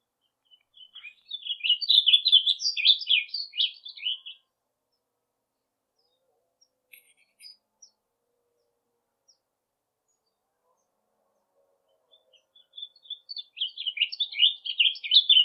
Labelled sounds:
Blue Grosbeak (Passerina caerulea)
- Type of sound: song
- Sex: male
- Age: adult
- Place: Bishop, Inyo County, California, United States
- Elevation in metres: 1300
- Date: 2019-08-03 08:00